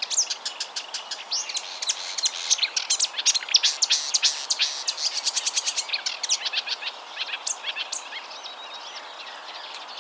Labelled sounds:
Marsh Warbler (Acrocephalus palustris)
- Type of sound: song